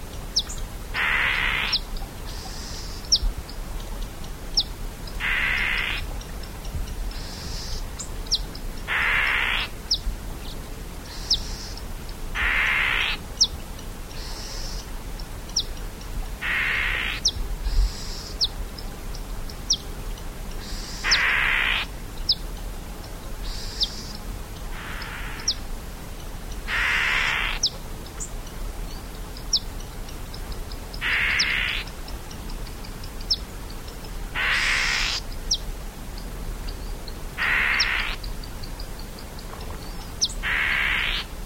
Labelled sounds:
Rufous-capped Antshrike (Thamnophilus ruficapillus)
- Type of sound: alarm call